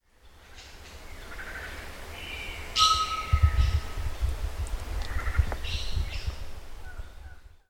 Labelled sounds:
Grey Tinamou (Tinamus tao)
- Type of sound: song
- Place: Reserva Biologica do Gurupi, Brazil
- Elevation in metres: 190
- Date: 2017-12-09 06:00